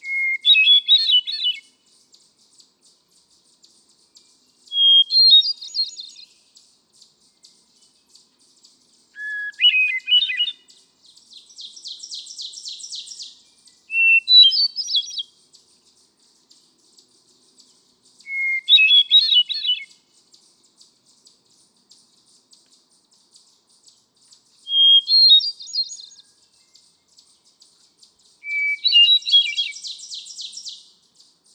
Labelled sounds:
Hermit Thrush (Catharus guttatus)
- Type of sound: song